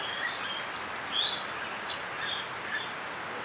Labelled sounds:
Grey-rumped Swift (Chaetura cinereiventris)
- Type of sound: flight call, song
- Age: adult
- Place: Estrada Gerhard Gumz, Jaraguá do Sul, Santa Catarina, Brazil
- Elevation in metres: 240
- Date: 2022-05-14 10:27